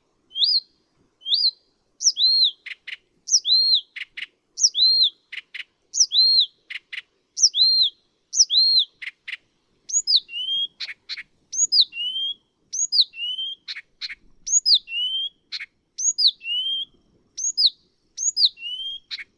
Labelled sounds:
Blyth's Reed Warbler (Acrocephalus dumetorum)
- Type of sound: song